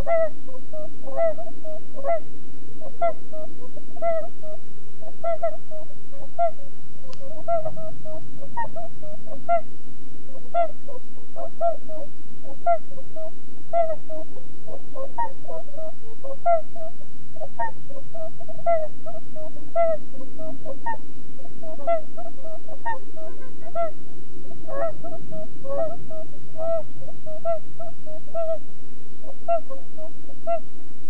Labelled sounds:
Whooper Swan (Cygnus cygnus)
- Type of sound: call